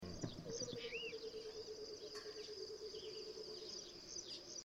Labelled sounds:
White-browed Coucal (Centropus superciliosus)
- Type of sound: song
- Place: Alsawalimah, Sabya, Jazan Province, Saudi Arabia
- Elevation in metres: 40
- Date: 2022-08-19 11:30